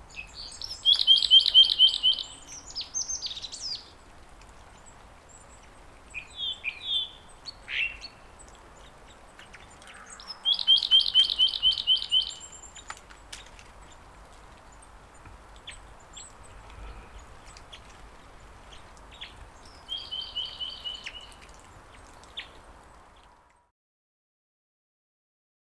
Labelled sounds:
Red Crossbill (Loxia curvirostra)